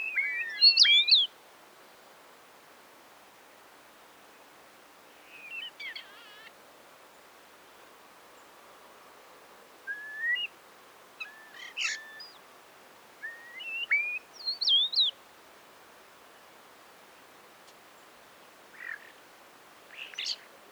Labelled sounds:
Common Starling (Sturnus vulgaris)
- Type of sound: song